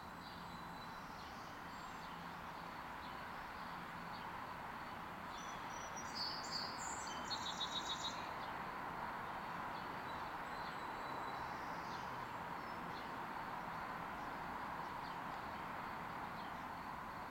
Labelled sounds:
Song Sparrow (Melospiza melodia)
- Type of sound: song